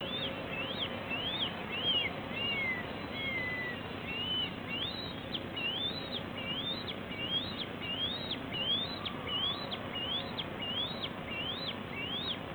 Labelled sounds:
Crested Honey Buzzard (Pernis ptilorhynchus)
- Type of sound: begging call, call
- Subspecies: orientalis
- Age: nestling
- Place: Northern Taiwan, Taiwan
- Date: 2021-07-08 12:57